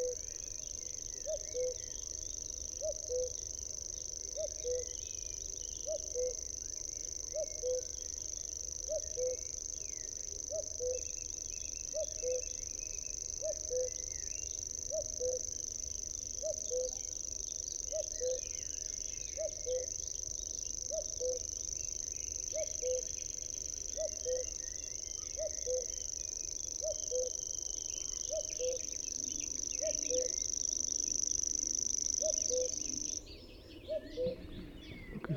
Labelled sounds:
Common Grasshopper Warbler (Locustella naevia)
- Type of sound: song